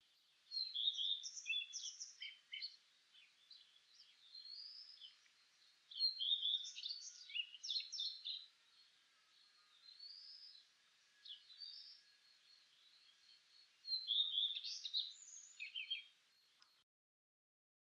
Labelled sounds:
Common Redstart (Phoenicurus phoenicurus)
- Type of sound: song
- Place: Bellon, Charente, Nouvelle-Aquitaine, France
- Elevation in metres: 90
- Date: 2020-05-17 13:30
- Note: Zoom H4n mics. Low cut and Noise Reduction